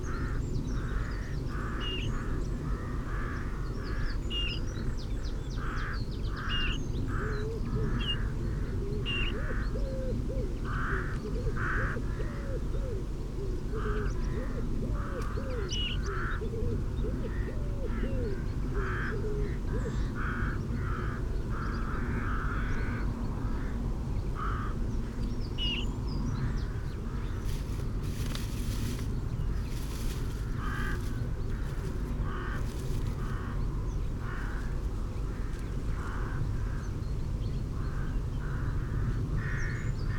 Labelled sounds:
Eurasian Bullfinch (Pyrrhula pyrrhula)
- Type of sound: call